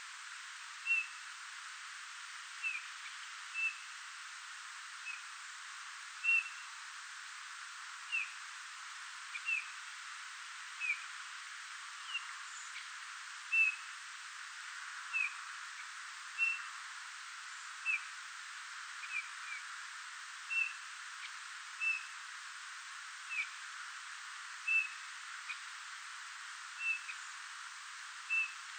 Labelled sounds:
Eurasian Bullfinch (Pyrrhula pyrrhula)
- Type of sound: call